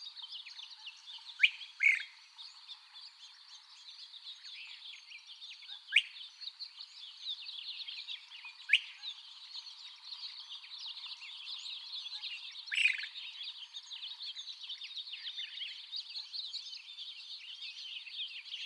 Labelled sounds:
Brown-crested Flycatcher (Myiarchus tyrannulus)
- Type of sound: call